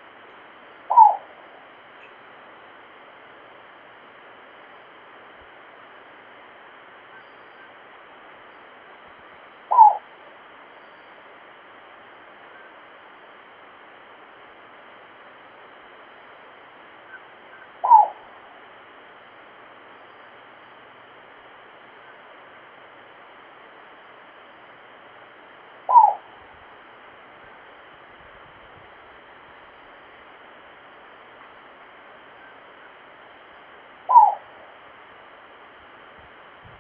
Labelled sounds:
Collared Scops Owl (Otus lettia)
- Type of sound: song